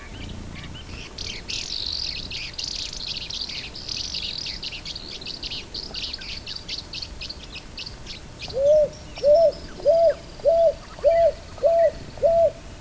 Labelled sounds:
Picui Ground Dove (Columbina picui)
- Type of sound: song